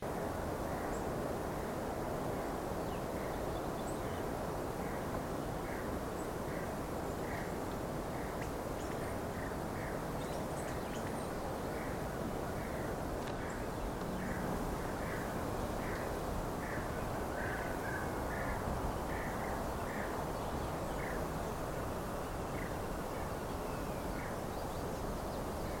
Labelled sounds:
Tawny-breasted Tinamou (Nothocercus julius)
- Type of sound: call, song
- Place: La Cristalina, Aranzazu, Caldas, Colombia
- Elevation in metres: 3100
- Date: 2002-02-21